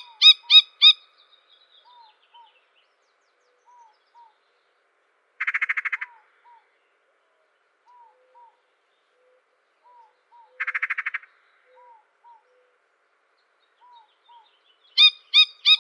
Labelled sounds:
Yellow-breasted Chat (Icteria virens)
- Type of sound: song